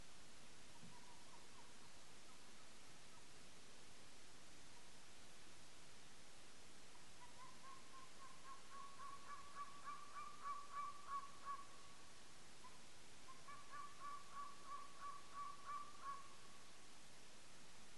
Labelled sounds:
Golden Eagle (Aquila chrysaetos)
- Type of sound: flight call
- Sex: female
- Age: adult
- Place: Vindeln, Vindeln Municipality, Västerbottens län, Sweden
- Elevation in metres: 170
- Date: 2023-04-03 18:30
- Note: A coarse and less melodic unmodified variant, maybe female?, of the assumed contact call in XC842222, see also XC842200 (updated), where a closer description and discussion can be found. Territory code: Vin99AC; coordinates given are not for that site but for the center of Vindeln in Vindeln municipality. The recording was made within approx. 500 m from the nest, with quite open terrain all way between; recorder being deployed in October 2022 with delayed start date until 11 March 2023. Habitat: hillside with coniferous forest of spruce (Picea abies) and pine (Pinus sylvestris), altidude: approx. 280-290 m asl